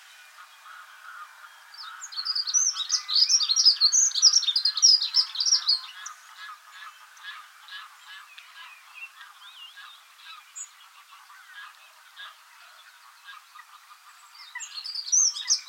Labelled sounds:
Dunnock (Prunella modularis)
- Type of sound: song
- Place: Hesse (near Echzell), Darmstadt, Hessen, Germany
- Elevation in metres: 130
- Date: 2017-03-26 08:00